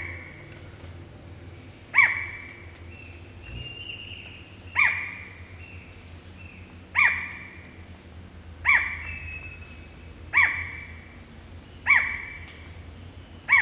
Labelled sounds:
Barred Forest Falcon (Micrastur ruficollis)
- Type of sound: song